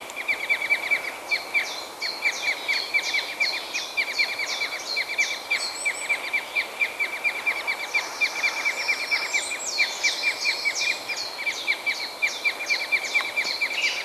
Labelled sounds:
Red Crossbill (Loxia curvirostra)
- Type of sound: call
- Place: Siebentischwald, Augsburg, Bavarian Swabia, Bavaria, Germany
- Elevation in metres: 500
- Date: 2014-03-25 09:30